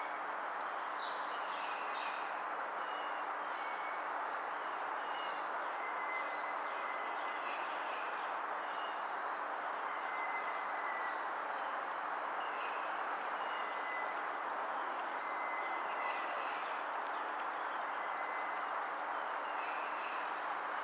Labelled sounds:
Calliope Hummingbird (Selasphorus calliope)
- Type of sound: call